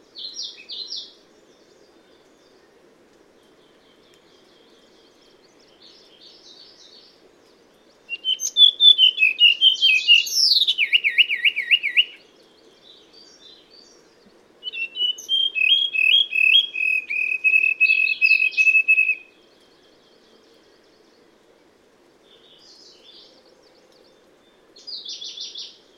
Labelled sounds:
Chinese Blue Flycatcher (Cyornis glaucicomans)
- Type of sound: song